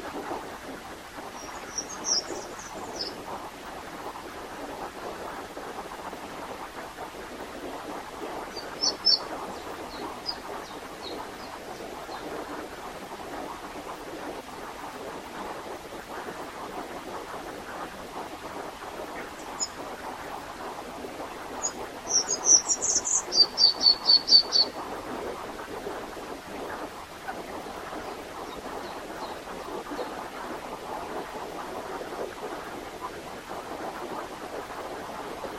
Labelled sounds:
Semicollared Flycatcher (Ficedula semitorquata)
- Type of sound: song